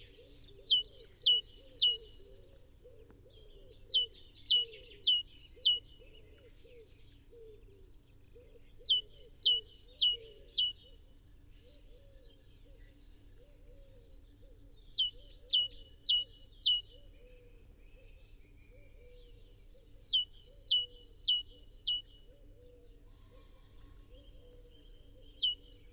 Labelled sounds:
Great Tit (Parus major)
- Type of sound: song